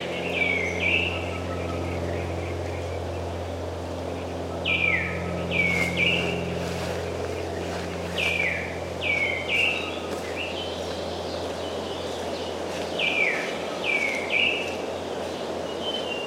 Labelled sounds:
African Emerald Cuckoo (Chrysococcyx cupreus)
- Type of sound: song
- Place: Mariepskop, South Africa
- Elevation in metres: 900
- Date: 2020-09-24 08:00
- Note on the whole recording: Heavy wind affects recording